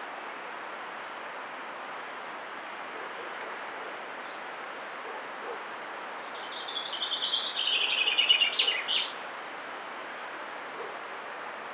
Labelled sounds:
Common Chaffinch (Fringilla coelebs)
- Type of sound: song